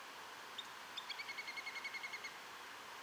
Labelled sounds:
Little Grebe (Tachybaptus ruficollis)
- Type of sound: nocturnal flight call
- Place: Théville, Manche, Normandie, France
- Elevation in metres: 70
- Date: 2020-04-08 23:00